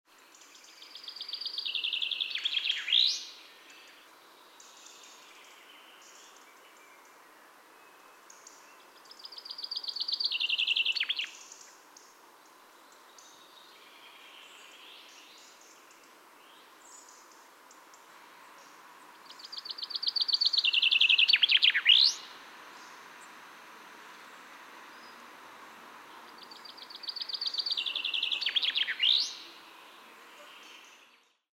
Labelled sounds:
Common Chaffinch (Fringilla coelebs)
- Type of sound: song
- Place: Madeira, Madeira, Portugal
- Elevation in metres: 1300
- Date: 2017-06-05 13:00